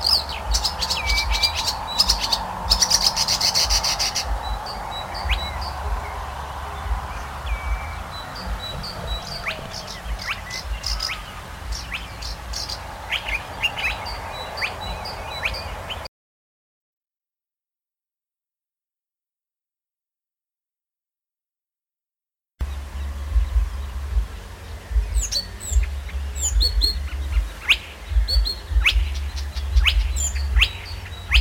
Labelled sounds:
Marsh Warbler (Acrocephalus palustris)
- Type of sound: song